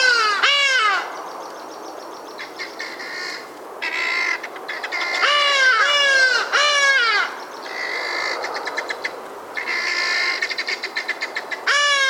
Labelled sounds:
Hadada Ibis (Bostrychia hagedash)
- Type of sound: call